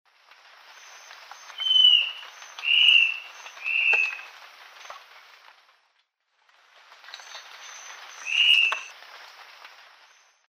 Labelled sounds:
Black-spotted Bare-eye (Phlegopsis nigromaculata)
- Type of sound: song
- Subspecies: nigromaculata
- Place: Sucumbíos: 'La Selva Jungle Lodge', n bank Río Napo, Ecuador
- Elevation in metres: 220